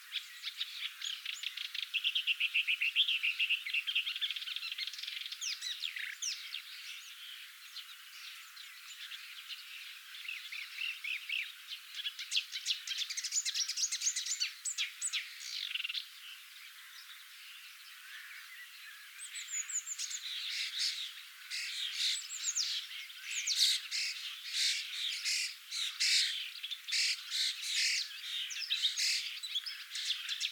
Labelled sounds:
Marsh Warbler (Acrocephalus palustris)
- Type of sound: song
- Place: Gmina Frombork (near Frombork), braniewski, warmińsko-mazurskie, Poland
- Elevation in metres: 0
- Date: 2019-06-07 05:00
- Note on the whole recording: In a marshy area. I am thinking of Acrocephalus palustris. Thank you for your opinions. Bernard Identification confirmed by Jocce Ekstrom and Ulf Elman